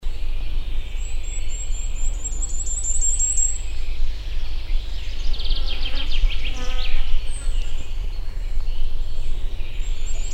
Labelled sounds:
Common Firecrest (Regulus ignicapilla)
- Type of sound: call, song
- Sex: male
- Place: Noteć Forest (near Boruszyn), Wielkopolskie Voivodeship, Poland
- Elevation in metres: 70
- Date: 2013-06-09 08:30